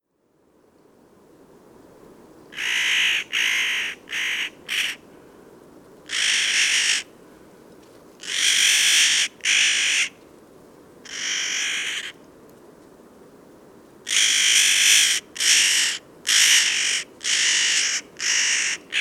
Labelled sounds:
Spotted Nutcracker (Nucifraga caryocatactes)
- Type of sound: call
- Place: Malga Maso, Lessinia, Verona, Veneto, Italy
- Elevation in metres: 1200
- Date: 2015-01-25 10:00